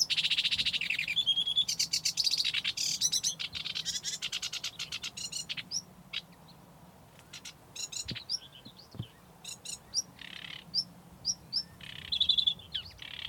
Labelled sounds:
Sedge Warbler (Acrocephalus schoenobaenus)
- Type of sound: song